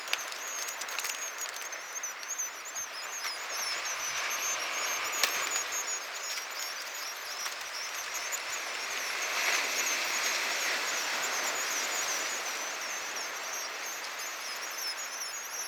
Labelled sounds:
Black Guillemot (Cepphus grylle)
- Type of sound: song
- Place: Hollandstoun, Orkney, Scotland, United Kingdom
- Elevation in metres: 0
- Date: 2023-04-21 09:30